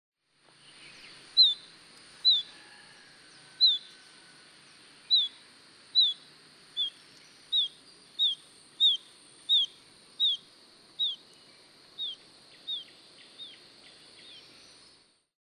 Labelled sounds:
Red-backed Mannikin (Lonchura nigriceps)
- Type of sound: call
- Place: Amani nature reserve, Tanga, Tanzania
- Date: 2019-11-04 11:30